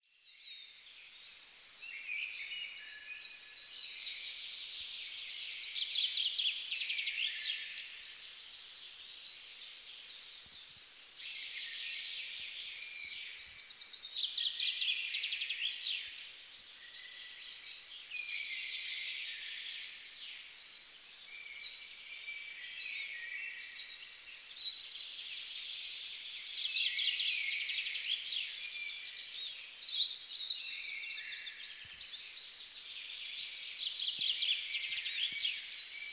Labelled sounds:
Eurasian Treecreeper (Certhia familiaris)
- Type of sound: call, song
- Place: Parkonkangas, Kannusjärvi, Hamina, Kymenlaakso, Finland
- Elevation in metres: 50
- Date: 2020-05-12 04:28